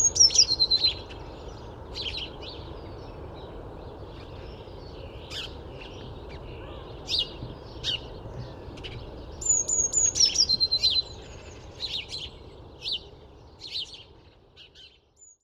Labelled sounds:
Eurasian Blue Tit (Cyanistes caeruleus)
- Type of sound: song